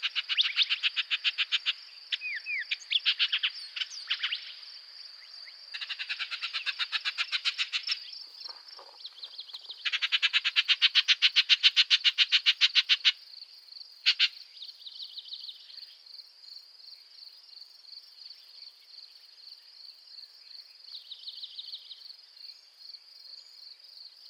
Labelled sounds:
Bullock's Oriole (Icterus bullockii)